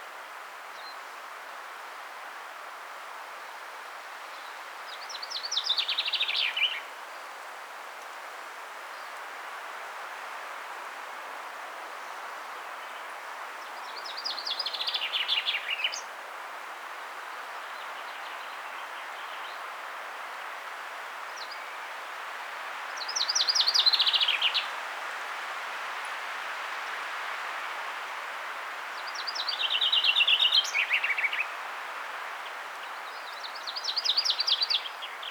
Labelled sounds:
Common Chaffinch (Fringilla coelebs)
- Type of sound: song